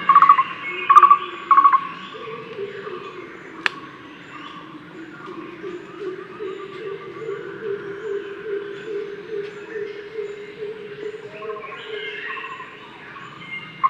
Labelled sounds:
Green-eared Barbet (Psilopogon faiostrictus)
- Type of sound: song